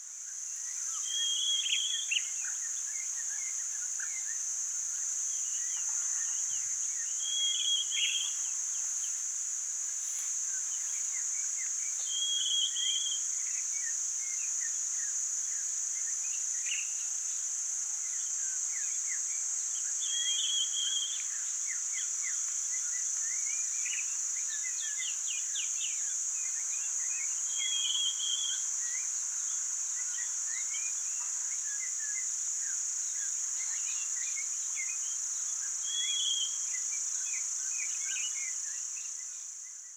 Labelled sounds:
Grey Tit-Flycatcher (Myioparus plumbeus)
- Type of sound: song
- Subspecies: plumbeus
- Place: Shai Hills Reserve (south), Greater Accra Region, Ghana
- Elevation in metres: 80
- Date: 2018-06-03 09:30